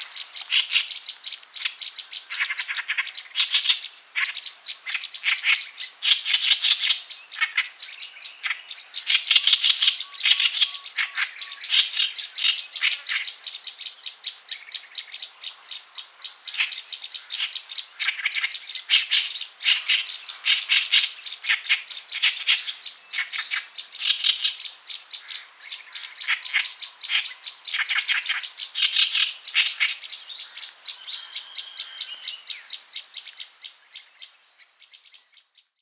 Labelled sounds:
Oriental Reed Warbler (Acrocephalus orientalis)
- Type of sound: subsong
- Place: Singapore Kranji Marshes, Singapore
- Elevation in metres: 0
- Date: 2020-04-24 09:30